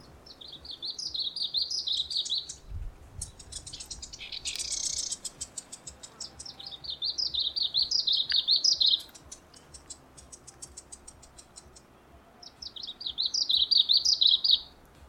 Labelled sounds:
Red-faced Crombec (Sylvietta whytii)
- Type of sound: song
- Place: Lake Elementaita, Kenya
- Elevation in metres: 1800
- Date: 2015-06-26 12:30